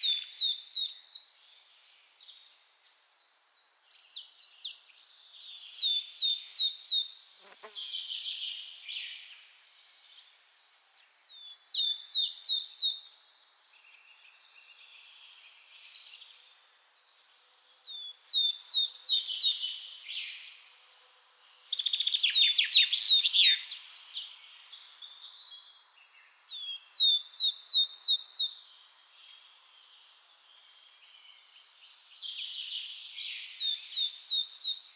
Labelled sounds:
Willow Tit (Poecile montanus)
- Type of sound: song